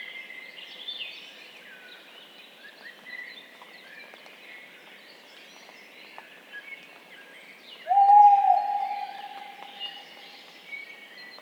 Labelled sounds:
Tawny Owl (Strix aluco)
- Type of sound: song